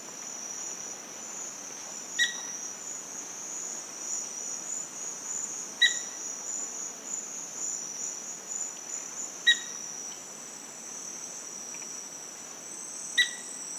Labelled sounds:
Boat-billed Tody-Tyrant (Hemitriccus josephinae)